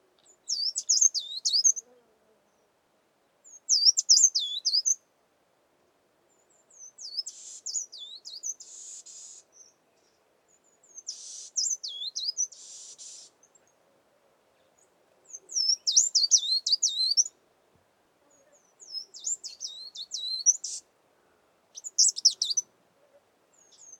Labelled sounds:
Fairy Flycatcher (Stenostira scita)
- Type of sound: song
- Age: adult
- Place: Aberdeen Plain (near Noagashoogte), Western District, Eastern Cape, South Africa
- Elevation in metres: 460
- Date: 2022-05-08 10:30
- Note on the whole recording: Bird seen singing from an Acacia tree between foraging for insects. Recorded in mid morning on a warm sunny autumn day